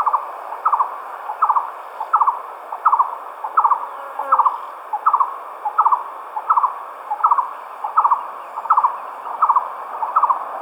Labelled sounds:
Blue-throated Barbet (Psilopogon asiaticus)
- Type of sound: song